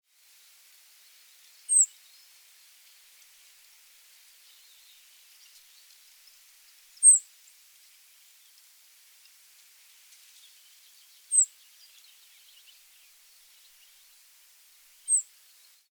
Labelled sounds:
Rock Bunting (Emberiza cia)
- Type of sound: call
- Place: El Barco de Ávila - Piedrahíta (Alto Tormes y Valle del Corneja) (near Hoyos del Espino), Ávila, Castilla y León, Spain
- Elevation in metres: 1600
- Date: 2017-05-01 09:00